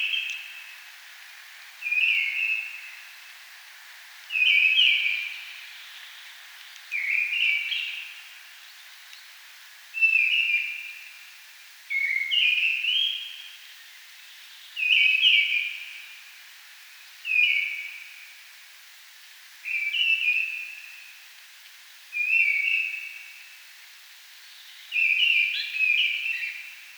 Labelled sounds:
Mistle Thrush (Turdus viscivorus)
- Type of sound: song